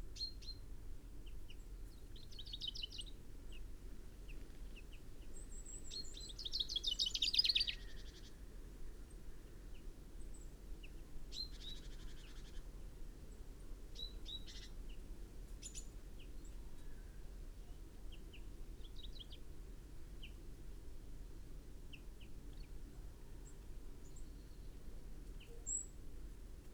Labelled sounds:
Common Chaffinch (Fringilla coelebs)